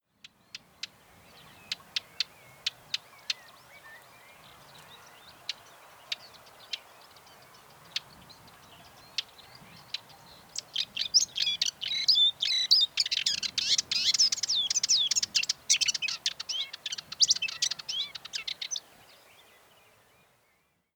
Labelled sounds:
Eastern Subalpine Warbler (Curruca cantillans)
- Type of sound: song
- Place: Saint-Vallier-de-Thiey, Alpes-Maritimes, Provence-Alpes-Côte d'Azur, France
- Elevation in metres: 1100
- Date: 2015-05-09 13:00
- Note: High-pass filter (1000Hz, 6bB)